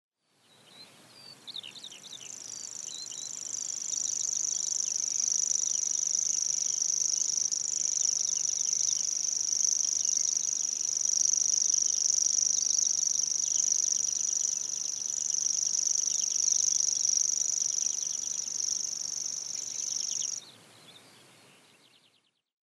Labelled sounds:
Common Grasshopper Warbler (Locustella naevia)
- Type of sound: song
- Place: Uppsala, Arike Fyris, Sweden
- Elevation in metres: 10
- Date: 2013-05-20 10:10